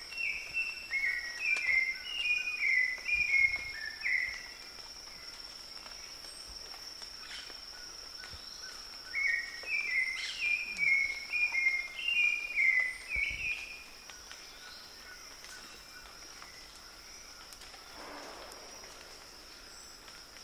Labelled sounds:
Hauxwell's Thrush (Turdus hauxwelli)
- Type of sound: song